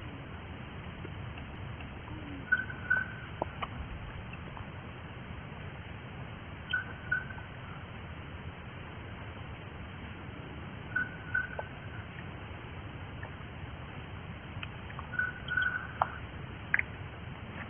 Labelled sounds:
Mountain Scops Owl (Otus spilocephalus)
- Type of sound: call